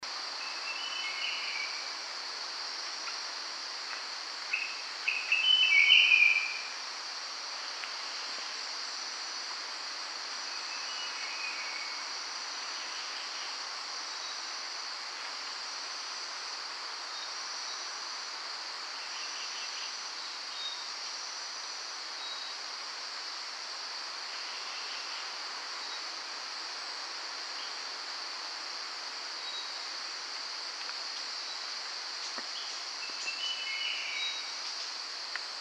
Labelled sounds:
Philippine Bulbul (Hypsipetes philippinus)
- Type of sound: song
- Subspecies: saturatior
- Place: Nug-As Forest, Alcoy, Cebu, Central Visayas, Philippines
- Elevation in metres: 750
- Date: 2020-03-04 09:43